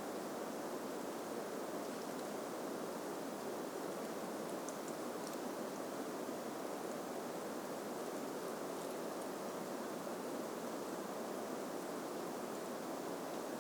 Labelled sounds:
Tawny Owl (Strix aluco)
- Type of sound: song